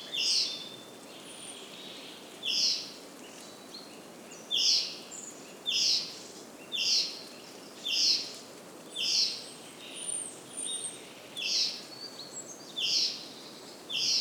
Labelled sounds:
Common Chaffinch (Fringilla coelebs)
- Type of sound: call